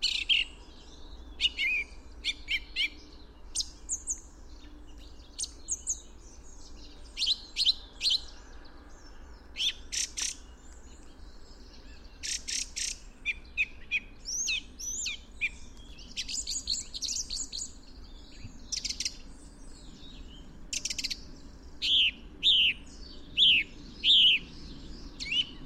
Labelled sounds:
Song Thrush (Turdus philomelos)
- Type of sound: song